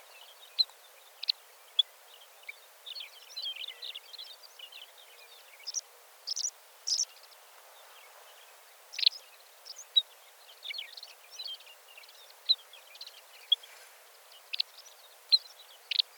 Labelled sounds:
Thick-billed Longspur (Rhynchophanes mccownii)